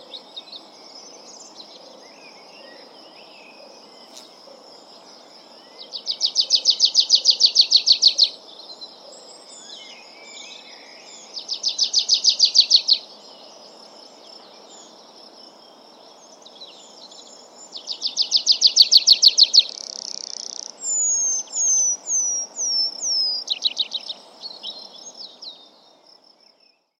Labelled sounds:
Tree Pipit (Anthus trivialis)
- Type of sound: song